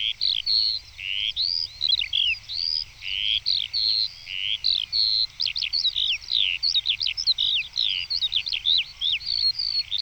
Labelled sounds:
Eurasian Skylark (Alauda arvensis)
- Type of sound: song